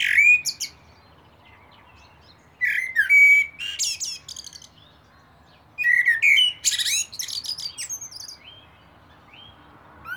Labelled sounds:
Common Blackbird (Turdus merula)
- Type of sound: song